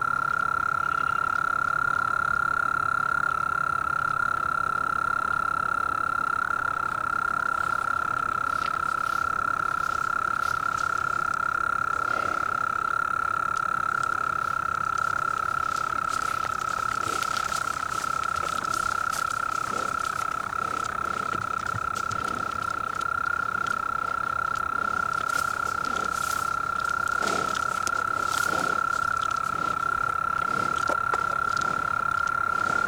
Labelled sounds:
European mole cricket (Gryllotalpa gryllotalpa)
- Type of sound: calling song